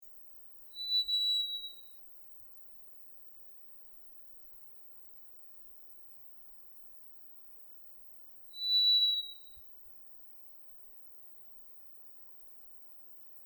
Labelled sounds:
White's Thrush (Zoothera aurea)
- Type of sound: song
- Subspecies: aurea
- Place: Tian-Shan, Ile Alatau, Kazakhstan
- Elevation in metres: 1900
- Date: 2018-05-04 10:20